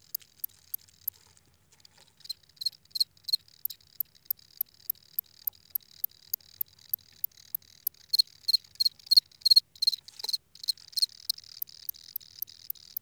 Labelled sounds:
Field Cricket (Gryllus campestris)
- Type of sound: courtship song